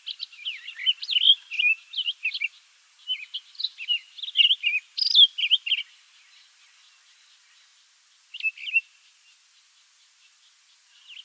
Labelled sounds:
Townsend's Solitaire (Myadestes townsendi)
- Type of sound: song